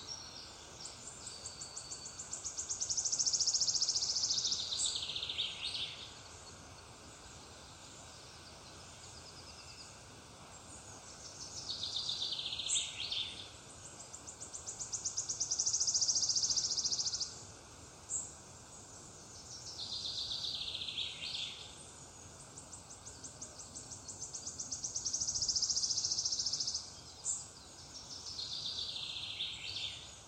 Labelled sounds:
Wood Warbler (Phylloscopus sibilatrix)
- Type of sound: song